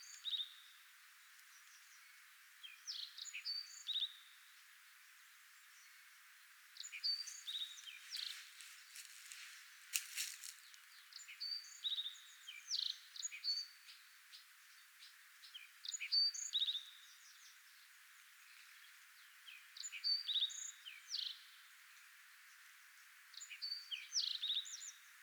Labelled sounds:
Black-faced Bunting (Emberiza spodocephala)
- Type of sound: song